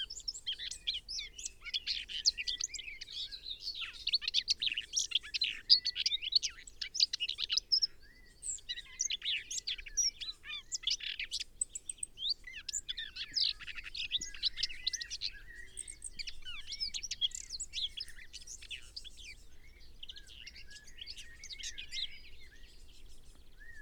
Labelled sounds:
Common Whitethroat (Curruca communis)
- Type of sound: song